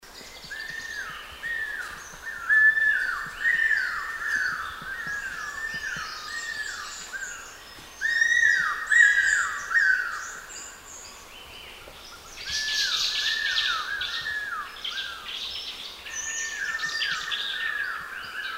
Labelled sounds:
Cuckoo Roller (Leptosomus discolor)
- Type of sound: call, flight call
- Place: Ranomafana National Park, Fianarantsoa, Madagascar
- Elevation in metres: 1100
- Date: 2013-11-07 09:30